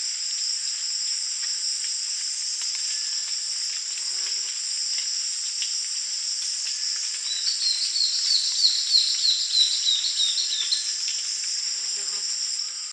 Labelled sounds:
Spot-backed Antbird (Hylophylax naevius)
- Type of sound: song